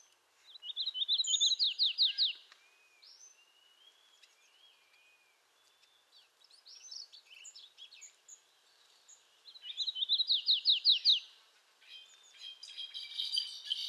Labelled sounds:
Brown-backed Solitaire (Myadestes occidentalis)
- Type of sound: song